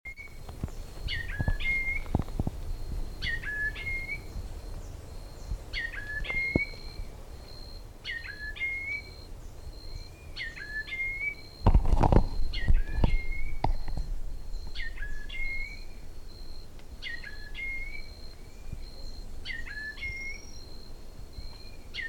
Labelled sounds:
Sooty-headed Wren (Pheugopedius spadix)
- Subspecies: spadix